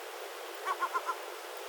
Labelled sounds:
Yellow-legged Gull (Larus michahellis)
- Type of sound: call, flight call
- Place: Genova, Città Metropolitana di Genova, Liguria, Italy
- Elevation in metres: 10
- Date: 2020-10-30 00:49